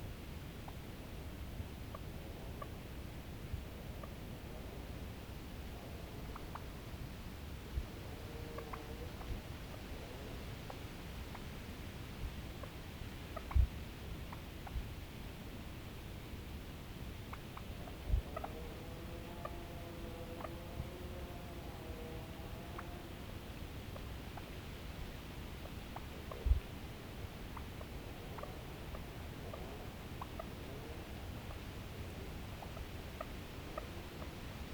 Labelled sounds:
Wild Turkey (Meleagris gallopavo)
- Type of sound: call